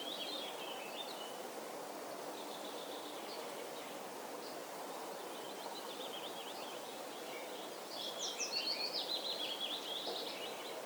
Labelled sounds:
Eurasian Blackcap (Sylvia atricapilla)